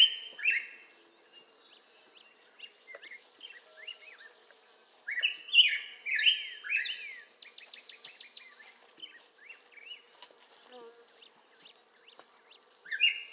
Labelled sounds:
Yellow Grosbeak (Pheucticus chrysopeplus)